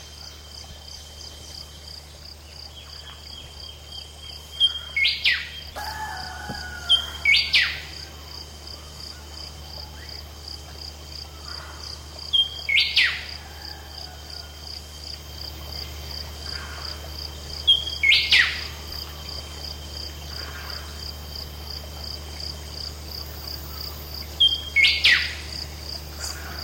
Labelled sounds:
Black-sided Robin (Poecilodryas hypoleuca)
- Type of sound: song